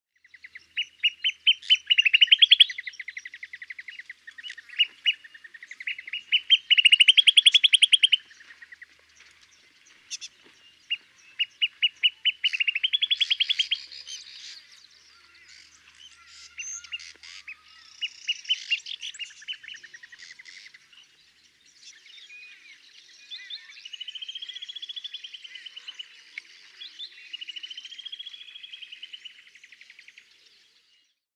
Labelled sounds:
Banded Parisoma (Curruca boehmi)
- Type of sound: song
- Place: Engikaret Lark plains woodland edge, Arusha, Tanzania
- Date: 2019-10-30 11:00